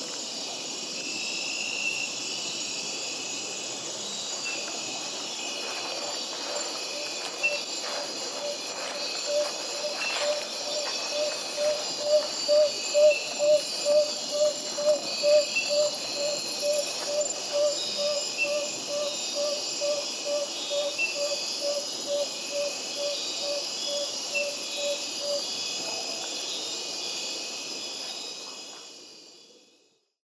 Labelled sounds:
Tawny-bellied Screech Owl (Megascops watsonii)
- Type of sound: song